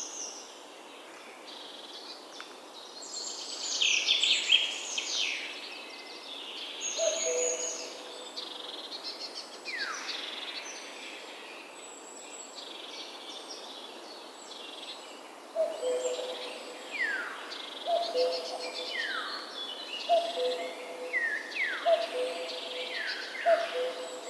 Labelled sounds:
Common Cuckoo (Cuculus canorus)
- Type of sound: song